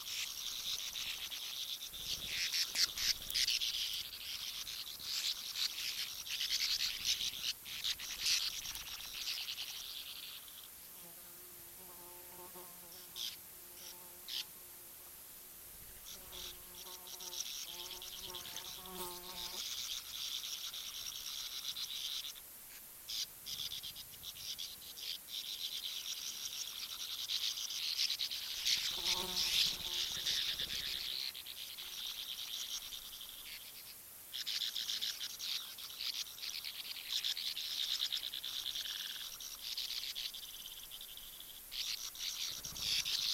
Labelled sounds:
Sand Martin (Riparia riparia)